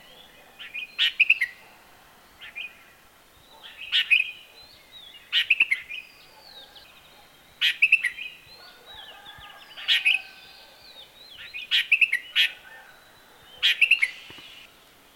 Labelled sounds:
Brown-breasted Bulbul (Pycnonotus xanthorrhous)
- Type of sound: song
- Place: Ban Luang Resort, Doi Ang Khang, Chang Wat Chiang Mai, Thailand
- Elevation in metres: 1500
- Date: 2014-03-01 06:30
- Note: A few birds in small trees at Ban Luang Resort at dawn